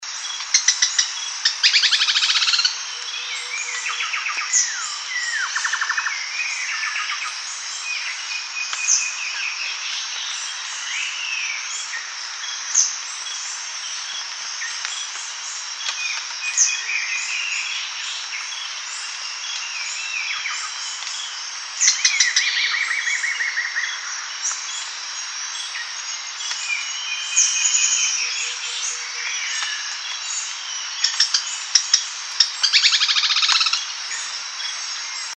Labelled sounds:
Black-and-white Tody-Flycatcher (Poecilotriccus capitalis)
- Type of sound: song
- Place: Serra dos Carajás, PA, Brazil
- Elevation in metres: 250
- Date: 2006-01-21 06:30